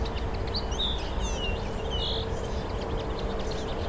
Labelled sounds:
Common Linnet (Linaria cannabina)
- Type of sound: song
- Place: Alt Camp (near El Pla de Santa Maria), Tarragona, Catalunya, Spain
- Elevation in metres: 320
- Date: 2020-08-11 09:00
- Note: +dB; background noise warehouses nearby